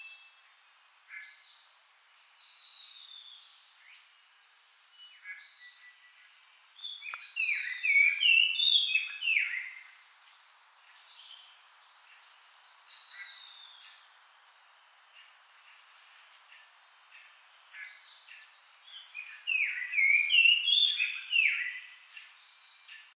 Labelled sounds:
Nava's Wren (Hylorchilus navai)
- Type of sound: song